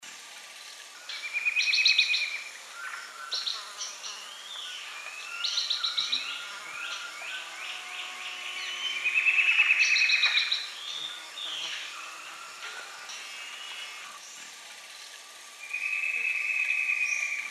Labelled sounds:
Tapajos Fire-eye (Pyriglena similis)
- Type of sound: song
- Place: Rio Cristalino, Alta Floresta, Mato Grosso, Brazil
- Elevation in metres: 260
- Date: 2008-08-28 17:34
- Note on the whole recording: DCB 639-7f